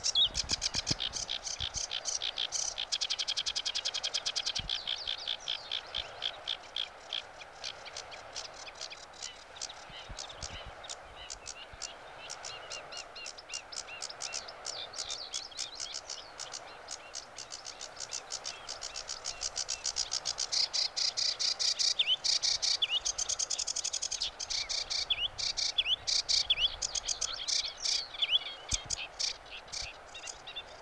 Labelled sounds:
Sedge Warbler (Acrocephalus schoenobaenus)
- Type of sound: song
- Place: Gedser, Kroghage, Denmark
- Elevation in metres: 2
- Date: 2010-06-05 05:52